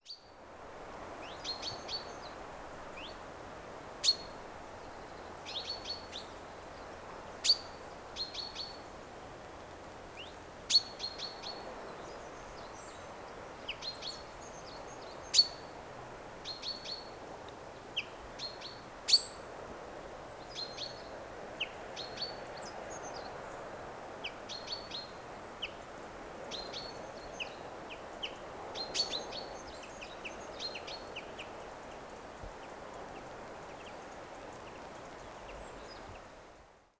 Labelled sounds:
Common Chaffinch (Fringilla coelebs)
- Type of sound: call, flight call
- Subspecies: coelebs
- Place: Forêt de Rafraf, Rafraf, Ras Jebel, Gouvernorat de Bizerte, Tunisia
- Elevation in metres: 40
- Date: 2015-11-12 09:00
- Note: A group of migrating birds making a halt in the forest